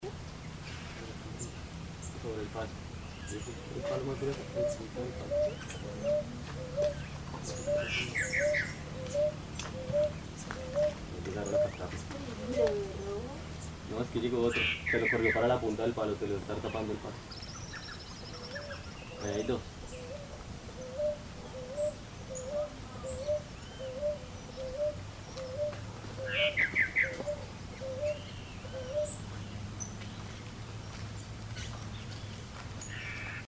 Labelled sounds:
Plain-breasted Ground Dove (Columbina minuta)
- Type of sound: song
- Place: Barichara, Santander, Colombia
- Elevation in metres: 750
- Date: 2012-12-04 07:16